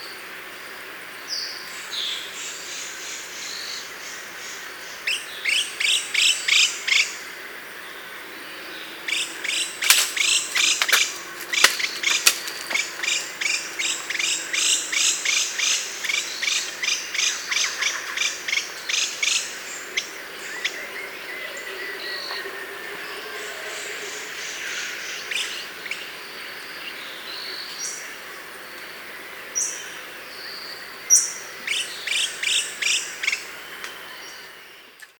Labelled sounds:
McConnell's Flycatcher (Mionectes macconnelli)
- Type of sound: song